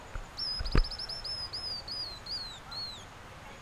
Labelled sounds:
Brown Jacamar (Brachygalba lugubris)
- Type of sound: song
- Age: adult
- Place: San José Del Guaviare, Guaviare, Colombia
- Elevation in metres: 240
- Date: 2023-09-17 16:30